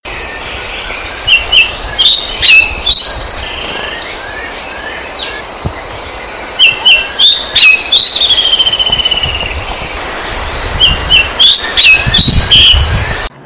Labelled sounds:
Black-cowled Oriole (Icterus prosthemelas)
- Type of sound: song
- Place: Arenal Observatory Lodge, Fortuna, Costa Rica
- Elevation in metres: 750
- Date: 2016-04-14 06:30